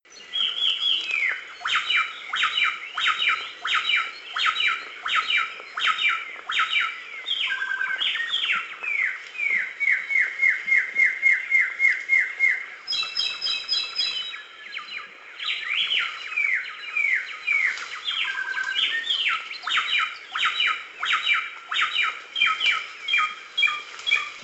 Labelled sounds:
Bare-throated Whistler (Pachycephala nudigula)
- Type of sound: song
- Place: Golo Lusang, Flores, Indonesia
- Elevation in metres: 1100
- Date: 2013-08-20 06:30